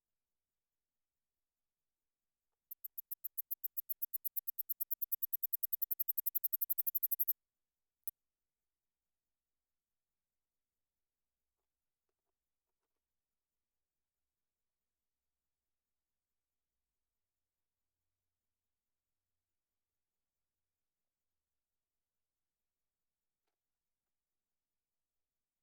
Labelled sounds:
Martinez's Saddle Bush-cricket (Platystolus martinezii)
- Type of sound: calling song
- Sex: male
- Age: adult
- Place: (Extremadura - Caceres); Minas de Miraflores, 2016-06-29 loc 2, Spain
- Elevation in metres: 420
- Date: 2016-07-08 03:07
- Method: studio recording
- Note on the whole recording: One track regularly too loud